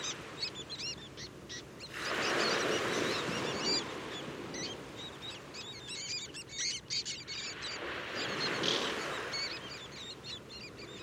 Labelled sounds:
Little Tern (Sternula albifrons)
- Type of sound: call
- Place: Tambon Bang Kaeo, Amphoe Ban Laem, Chang Wat Phetchaburi, Thailand
- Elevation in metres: 0
- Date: 2015-01-28 14:30